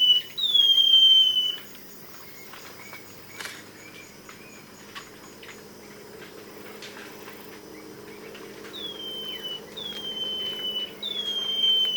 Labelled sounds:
Brown-headed Greenlet (Hylophilus brunneiceps)
- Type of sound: song